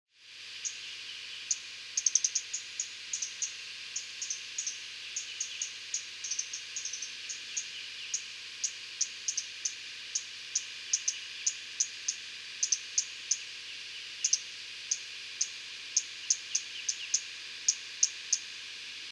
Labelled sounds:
Black-sided Flowerpecker (Dicaeum monticolum)
- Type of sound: call
- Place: Area around Rafflesia Centre, Crocker Range, Sabah, Borneo, Malaysia
- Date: 2017-02-02 10:00